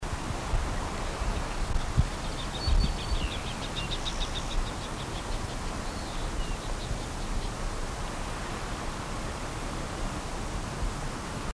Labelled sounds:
Grass Wren (Cistothorus platensis)
- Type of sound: song
- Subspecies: tolimae
- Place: Finca Buenos Aires, vereda Cocora (Quebrada Cardenas), Quindio, Colombia
- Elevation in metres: 3700
- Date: 1998-11-23 08:13